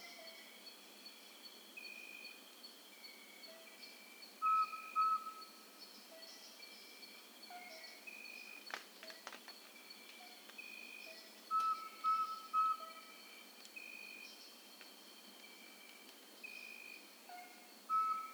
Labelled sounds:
East Brazilian Pygmy Owl (Glaucidium minutissimum)
- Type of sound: song